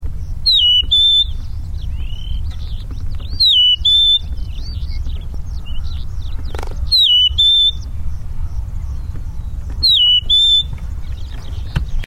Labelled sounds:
Rufous-naped Lark (Mirafra africana)
- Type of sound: call
- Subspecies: transvaalensis
- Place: Suikerbosrand Nature Reserve, South Africa
- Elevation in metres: 1820
- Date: 2009-12-20 08:27